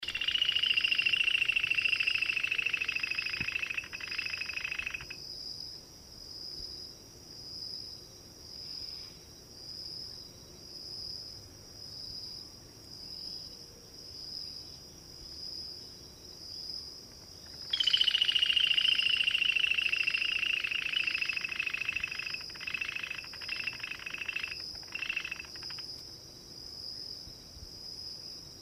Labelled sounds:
Russet-crowned Crake (Rufirallus viridis)
- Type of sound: song
- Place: Cubatão, São Paulo, Brazil
- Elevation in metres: 0
- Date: 2006-06-11 09:45
- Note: reaction to play-back. Dense grass by mangrove swamp